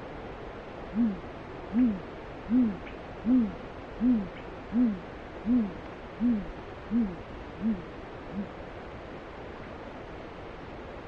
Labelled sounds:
Great Grey Owl (Strix nebulosa)
- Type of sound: song